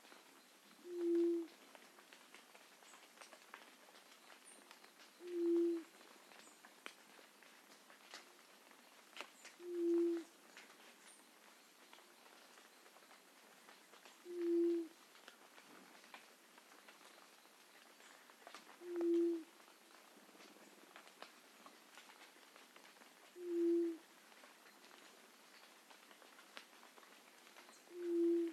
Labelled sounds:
White-throated Quail-Dove (Zentrygon frenata)
- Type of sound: song